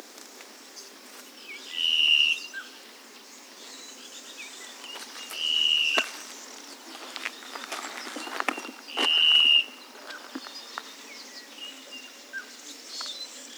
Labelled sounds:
Brubru (Nilaus afer)
- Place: Kwa Kuchinia, Babati Rural, Manyara Region, Tanzania
- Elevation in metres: 1100
- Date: 2023-04-26 13:30